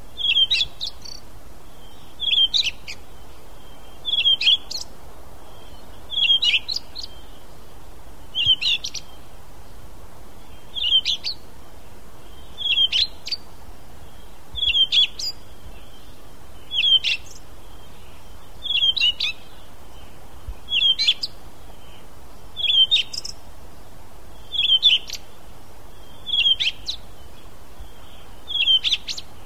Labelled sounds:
Glossy-black Thrush (Turdus serranus)
- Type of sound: song